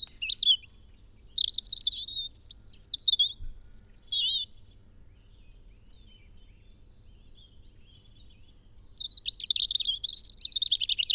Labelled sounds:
European Robin (Erithacus rubecula)
- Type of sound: song